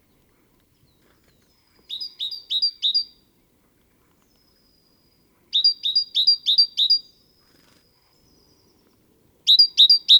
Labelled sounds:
Great Tit (Parus major)
- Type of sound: song